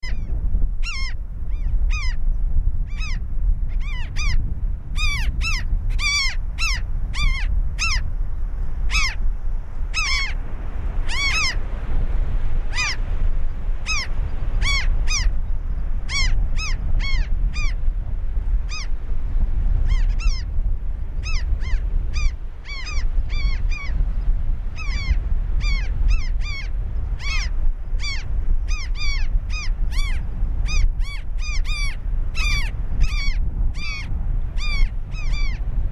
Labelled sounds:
Large-billed Tern (Phaetusa simplex)
- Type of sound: call
- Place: Lagoa dos Patos (NW of Tavares), Brazil
- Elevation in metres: 0
- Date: 2014-01-25 14:30